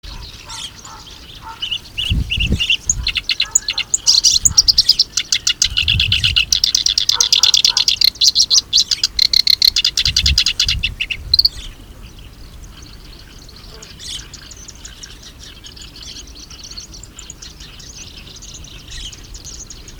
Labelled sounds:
Black-browed Reed Warbler (Acrocephalus bistrigiceps)
- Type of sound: song
- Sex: male
- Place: Sibirtsevo, Chernigovskiy rayon, Primorskiy kray, Russian Federation
- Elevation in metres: 70
- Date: 2015-05-22 06:00